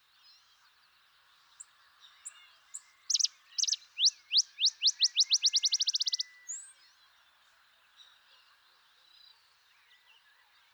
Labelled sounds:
Botteri's Sparrow (Peucaea botterii)
- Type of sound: song